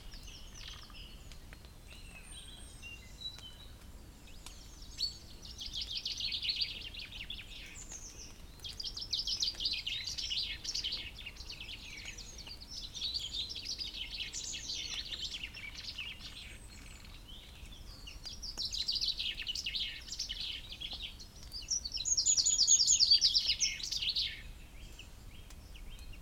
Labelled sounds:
Common Chaffinch (Fringilla coelebs)